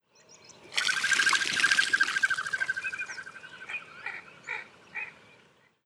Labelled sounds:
Common Goldeneye (Bucephala clangula)
- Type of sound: flight call
- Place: Ratuträsket, Robertsfors Ö, Robertsfors Municipality, Västerbotten County, Sweden
- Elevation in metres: 20
- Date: 2022-04-24 23:00